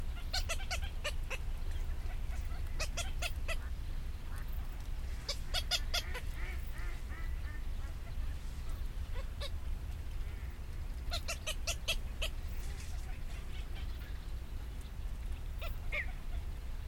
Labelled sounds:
Little Bittern (Ixobrychus minutus)
- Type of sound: begging call
- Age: juvenile
- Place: Jakubovské rybníky, Slovakia
- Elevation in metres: 150
- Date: 2014-08-27 19:56
- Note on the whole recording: Voice of 4 youngs in reeds, with rest of down, well flying. Same birds as XC193932